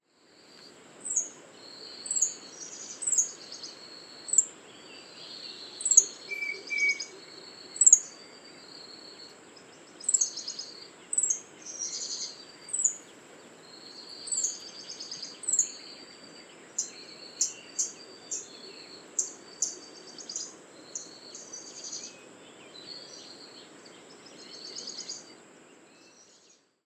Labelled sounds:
Pale-billed Flowerpecker (Dicaeum erythrorhynchos)
- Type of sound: call
- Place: Keezhanthoor, Idukki, Kerala, India
- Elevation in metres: 550
- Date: 2022-07-23 10:30